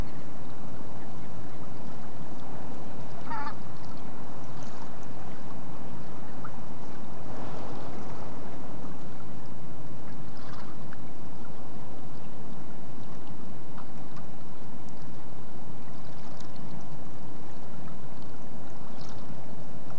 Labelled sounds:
Pink-footed Goose (Anser brachyrhynchus)
- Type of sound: nocturnal flight call
- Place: Ballyvoge, Cork, County Cork, Ireland
- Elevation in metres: 50
- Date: 2021-10-20 03:00